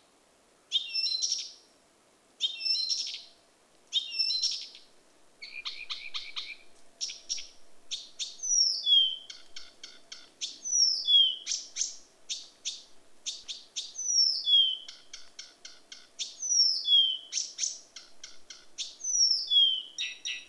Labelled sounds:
Blyth's Reed Warbler (Acrocephalus dumetorum)